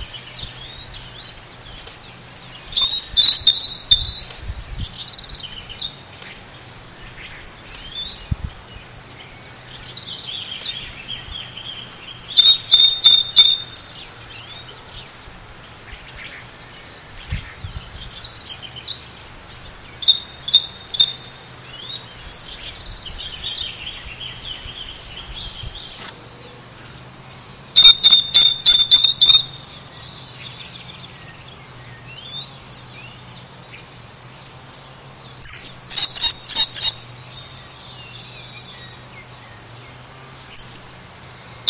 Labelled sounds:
Blacksmith Thrush (Turdus subalaris)
- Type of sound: song